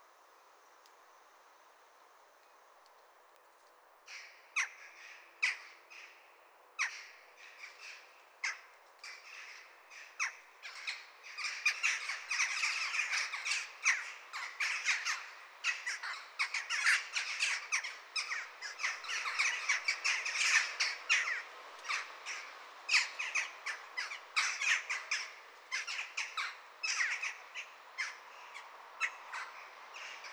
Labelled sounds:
Western Jackdaw (Coloeus monedula)
- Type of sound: call